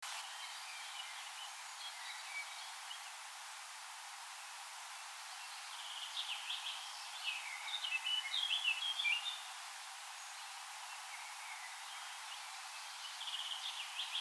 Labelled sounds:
Eurasian Blackcap (Sylvia atricapilla)
- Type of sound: song
- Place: Siebentischwald, Augsburg, Bavarian Swabia, Bavaria -weLAGERÄ-kl.tan2, Germany
- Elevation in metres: 500
- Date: 2016-05-11 06:00